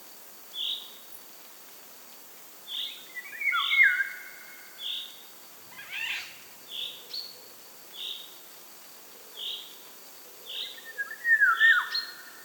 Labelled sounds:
Eurasian Golden Oriole (Oriolus oriolus)